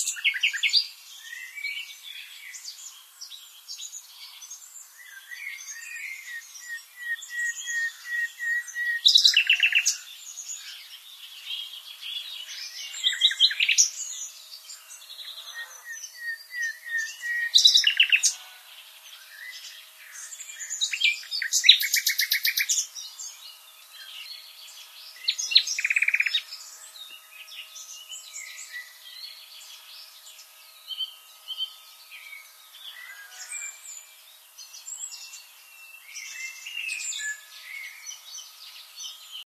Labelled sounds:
Common Nightingale (Luscinia megarhynchos)
- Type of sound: song